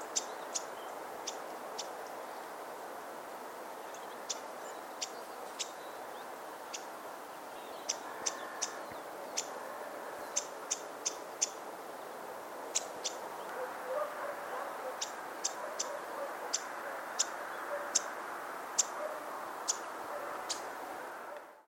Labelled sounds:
Zitting Cisticola (Cisticola juncidis)
- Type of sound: alarm call
- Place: Brañas de Laíño, Dodro, A Coruña, Galicia, Spain
- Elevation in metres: 0
- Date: 2021-10-29 13:00
- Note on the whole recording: A bird giving alarm calls due to my presence . HPF 300